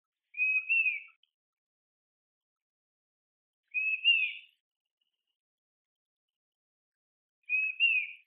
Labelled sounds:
Yellow-crowned Tyrannulet (Tyrannulus elatus)
- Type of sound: song
- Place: Mata da Ozara, São Sebastião do Tocantins, Tocantins, Brazil
- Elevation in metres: 110
- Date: 2014-06-27 07:30